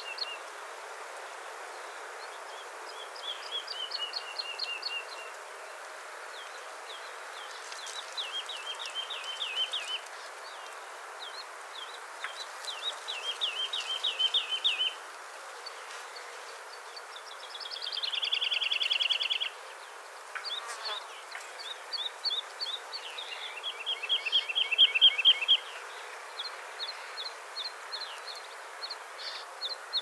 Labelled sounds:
Woodlark (Lullula arborea)
- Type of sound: song